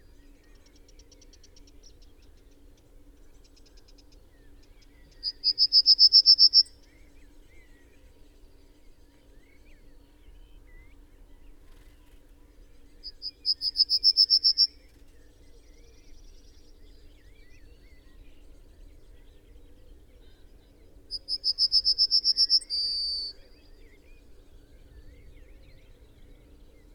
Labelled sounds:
Yellowhammer (Emberiza citrinella)
- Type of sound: song